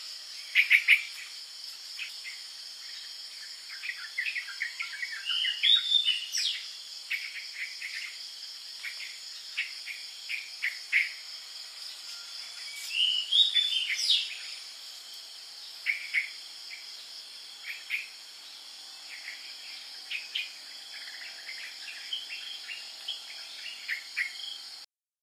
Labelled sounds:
Yellow-vented Bulbul (Pycnonotus goiavier)